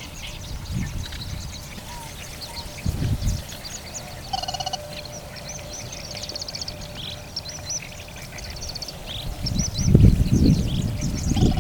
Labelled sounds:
Band-bellied Crake (Zapornia paykullii)
- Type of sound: song